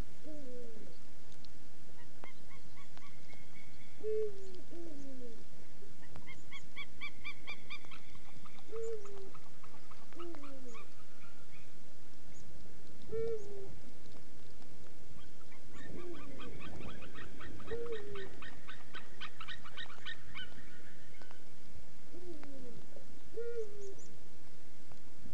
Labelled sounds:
Eurasian Eagle-Owl (Bubo bubo)
- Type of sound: call